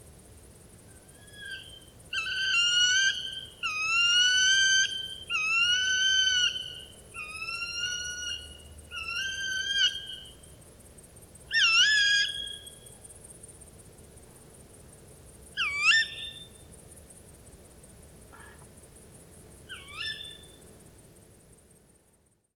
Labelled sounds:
Tawny Owl (Strix aluco)
- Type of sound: call
- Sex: female
- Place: Chassey, Côte-d'Or, Bourgogne-Franche-Comté, France
- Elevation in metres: 311
- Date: 2021-10-01 20:55